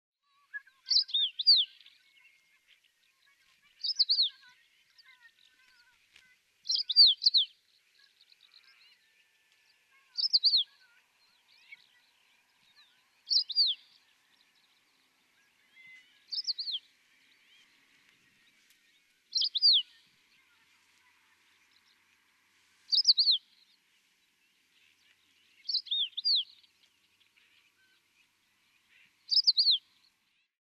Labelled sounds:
Reichenow's Seedeater (Crithagra reichenowi)
- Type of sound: song
- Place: Liben plain, Ethiopia
- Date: 2015-12-13 8:30